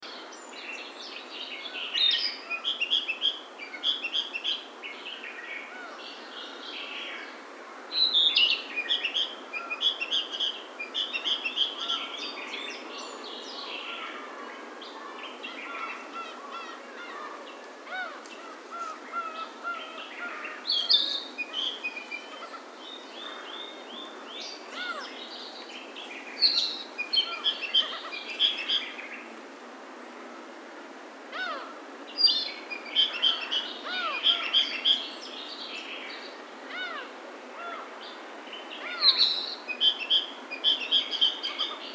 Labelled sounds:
Narcissus Flycatcher (Ficedula narcissina)
- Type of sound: song
- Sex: male
- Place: Lake Furen (site 3) Hokkaido, Japan
- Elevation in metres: 20
- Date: 2013-06-23 05:30
- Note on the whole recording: This cut demonstrates the considerable variation in the song of this species